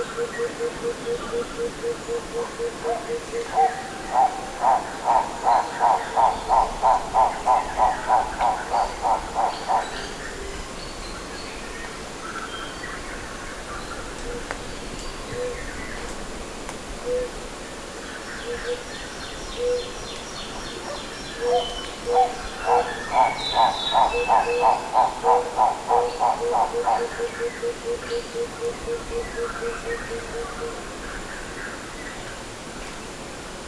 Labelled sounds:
Fischer's Turaco (Tauraco fischeri)
- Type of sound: song